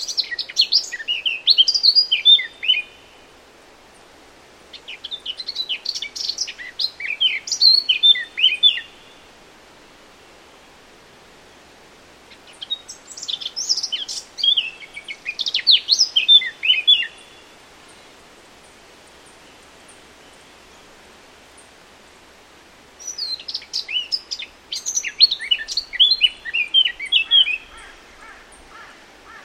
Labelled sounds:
Eurasian Blackcap (Sylvia atricapilla)
- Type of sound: song